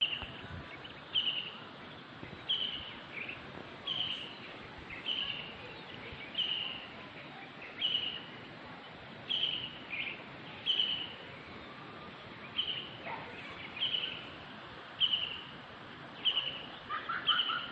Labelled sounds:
Brown-hooded Kingfisher (Halcyon albiventris)
- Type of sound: call
- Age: adult
- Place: Mandegee farm, oloitoktok, Kenya
- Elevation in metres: 1500
- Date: 2020-10-01 17:40
- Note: bird vocalising naturally after play-back